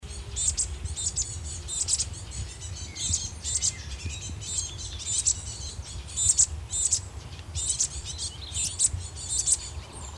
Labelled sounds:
Marsh Tit (Poecile palustris)
- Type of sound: begging call
- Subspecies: palustris
- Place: 1.5 km E Arnøje, Denmark
- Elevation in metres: 23
- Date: 2011-06-12 12:00
- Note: The double-noted call